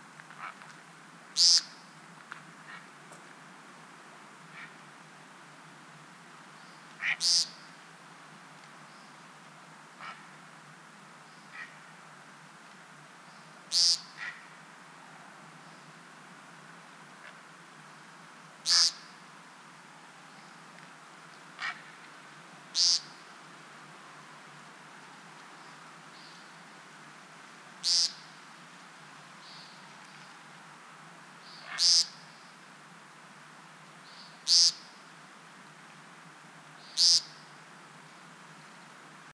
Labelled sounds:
American Woodcock (Scolopax minor)
- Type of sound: Peent